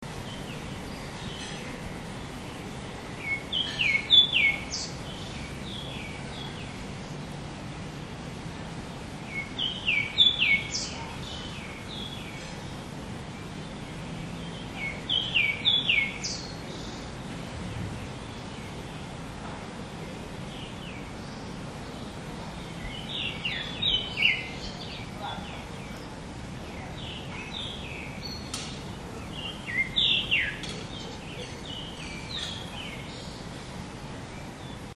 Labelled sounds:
Abyssinian Thrush (Turdus abyssinicus)
- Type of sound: dawn song
- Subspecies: abyssinicus
- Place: Westlands, Nairobi, Kenya
- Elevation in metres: 1700
- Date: 2011-01-26 06:00